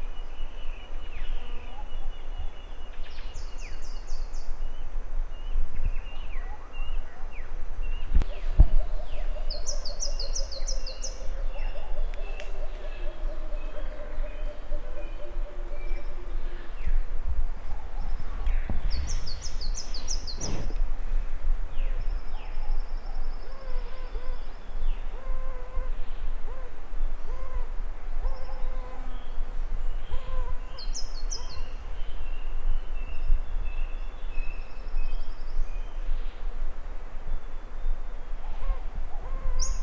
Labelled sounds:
Mistletoebird (Dicaeum hirundinaceum)
- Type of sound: song